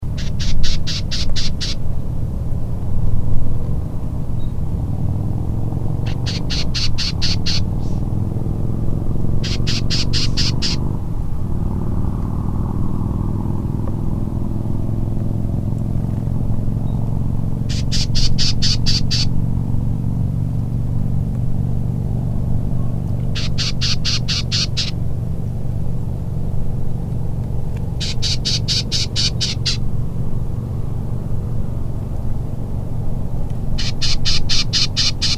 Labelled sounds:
Black-tailed Gnatcatcher (Polioptila melanura)
- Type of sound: song
- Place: "Thrasher Corner", Baseline/Salome junction, Maricopa County, Arizona, United States
- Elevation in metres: 280
- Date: 2014-01-07 09:15
- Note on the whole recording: Buzzy 'zhee-zhee-zhee' song samples given from shrub (pair of birds moving through it). Habitat is Sonoran desert scrub, with extensive saltbush and sagebrush. Signal amplified several dB